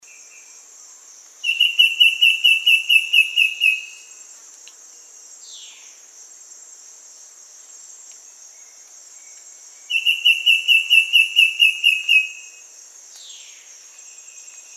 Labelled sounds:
Allpahuayo Antbird (Percnostola arenarum)
- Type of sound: song
- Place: Allpahuayo-Mishana Reserve, Loreto, Peru
- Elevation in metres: 130
- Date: 2013-12-24 07:00
- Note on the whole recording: Response to playback from a male about 2.5-3m up in small dbh (<10 cm) varillal forest with wet floor. Tugged tail downwards while singing each note, crest not raised